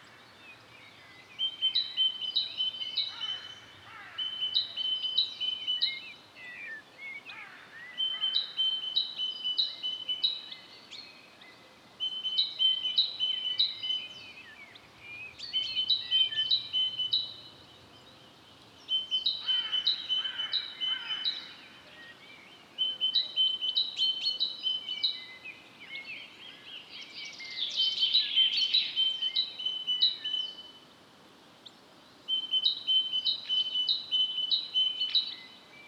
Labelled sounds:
Great Tit (Parus major)
- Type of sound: song